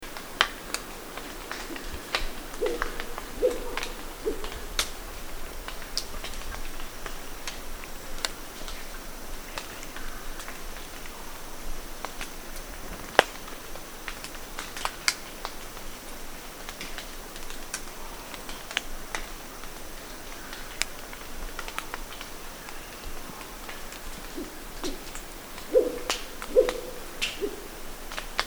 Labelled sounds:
Mottled Owl (Strix virgata)
- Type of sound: song
- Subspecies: centralis
- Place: Quetzal Camp, El Triunfo, Chiapas, Mexico
- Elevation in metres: 2000
- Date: 2015-03-14 04:59
- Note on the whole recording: Distant natural calls. Same bird as XC256290